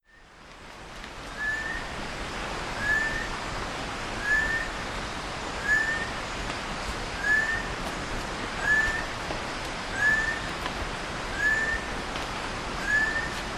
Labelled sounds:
Rufous-collared Kingfisher (Actenoides concretus)
- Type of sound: song
- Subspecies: concretus
- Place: Hutan Lipur Ampang (Taman Rimba Ampang), Malaysia
- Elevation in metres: 130
- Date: 2016-01-07 07:00